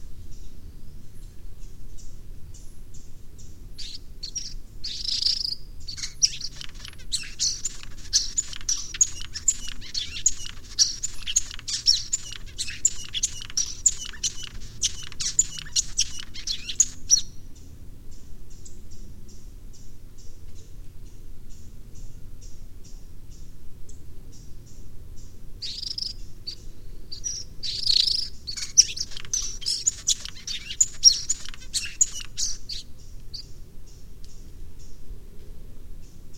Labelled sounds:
Curve-winged Sabrewing (Pampa curvipennis)
- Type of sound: song
- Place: Amatlan, Veracruz, Mexico
- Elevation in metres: 700
- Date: 2014-01-19 10:30
- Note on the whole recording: perched above us and in the far back another Sabrewing is singing